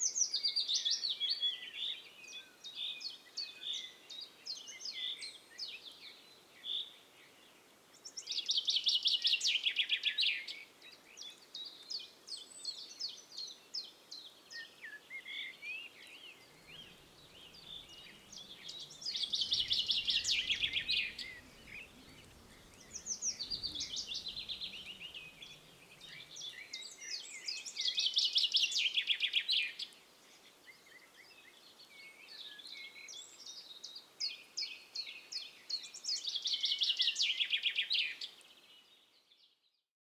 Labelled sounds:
Common Chaffinch (Fringilla coelebs)
- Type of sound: song